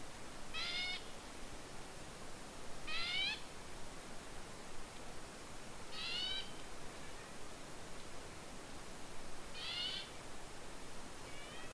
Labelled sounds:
Slaty-backed Nightingale-Thrush (Catharus fuscater)
- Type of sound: call